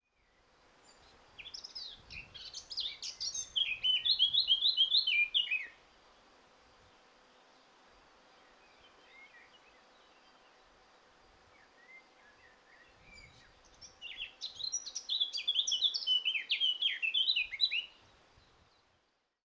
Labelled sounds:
Eurasian Blackcap (Sylvia atricapilla)
- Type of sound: song
- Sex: male
- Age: adult
- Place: Bois Sagnières (near Chorges), Hautes-Alpes, Provence-Alpes-Côte d'Azur, France
- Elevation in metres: 1000
- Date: 2023-06-05 12:00